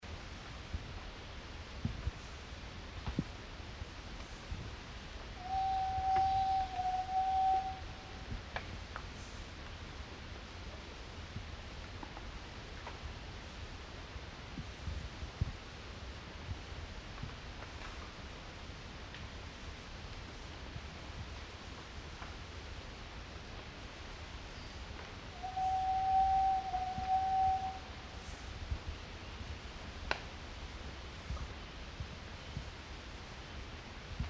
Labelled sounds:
Slaty-breasted Tinamou (Crypturellus boucardi)
- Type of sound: Song
- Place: Rio Bravo Research Area, Orange Walk Dist., Belize
- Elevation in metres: 100
- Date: 1994-02-15